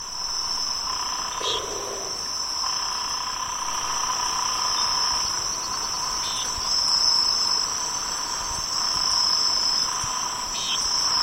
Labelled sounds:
Common Nighthawk (Chordeiles minor)
- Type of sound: call
- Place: AM: R. Aiuanã; ca. 22 km SE Santa Isabel, Brazil
- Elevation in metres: 40
- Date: 2012-04-12 18:34
- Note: migrant from N. Am.; first time i've heard this in south america in the 25 yrs i've been here!